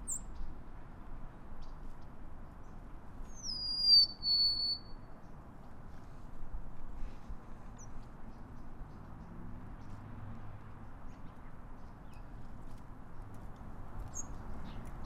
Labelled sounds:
Golden-crowned Sparrow (Zonotrichia atricapilla)
- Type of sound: individuals